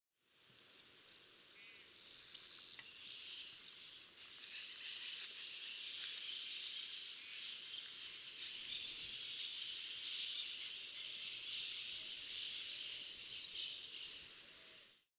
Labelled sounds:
Plain Inezia (Inezia inornata)
- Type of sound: call
- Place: San Jose de las Salinas, Córdoba, Argentina
- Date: 2013-10-25 09:00
- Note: A considerable range extension (when this recording was made)